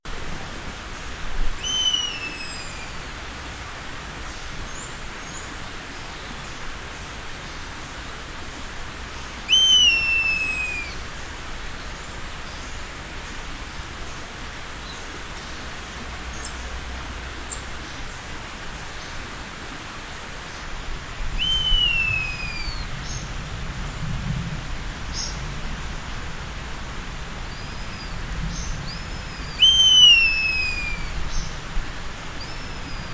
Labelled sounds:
Grey-lined Hawk (Buteo nitidus)
- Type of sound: song
- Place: Camino de Peñas Blancas, Torti, Panama
- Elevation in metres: 200
- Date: 2017-12-20 11:21